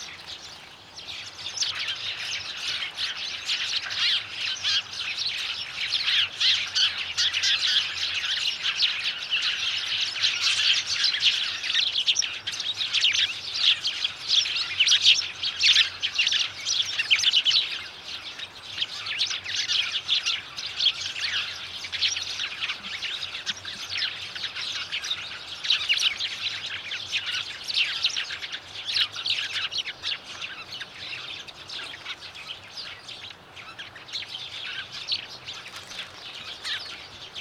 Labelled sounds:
Eurasian Tree Sparrow (Passer montanus)
- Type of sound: call